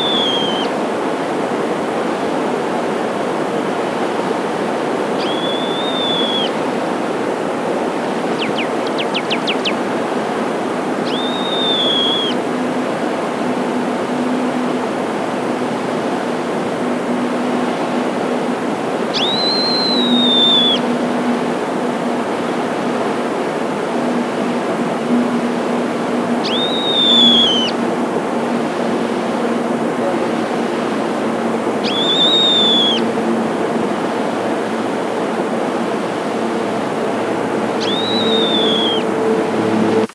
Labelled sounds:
Striated Earthcreeper (Geocerthia serrana)
- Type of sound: call